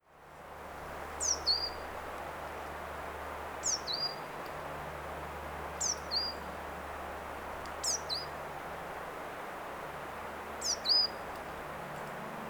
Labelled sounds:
Coal Tit (Periparus ater)
- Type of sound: call
- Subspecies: ater
- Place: Alleyras, Haute-Loire, Auvergne, France
- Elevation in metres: 650
- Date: 2015-09-30 19:20